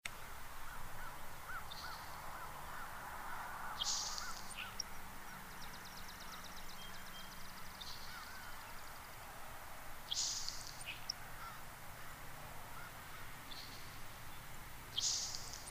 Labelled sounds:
Nelson's Sparrow (Ammospiza nelsoni)
- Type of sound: song
- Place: Mount Desert Island (near Southwest Harbor), Hancock County, Maine, United States
- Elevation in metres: 0
- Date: 2021-07-09 06:48